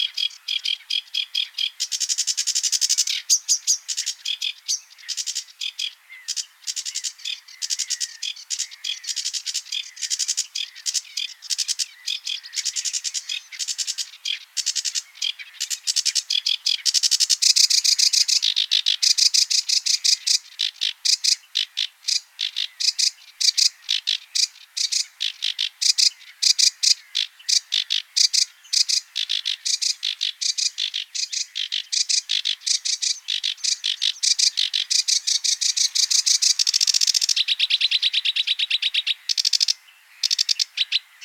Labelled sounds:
Sedge Warbler (Acrocephalus schoenobaenus)
- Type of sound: song
- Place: Bernissart, Hainaut, Région wallonne, Belgium
- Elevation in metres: 10
- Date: 2015-04-24 07:00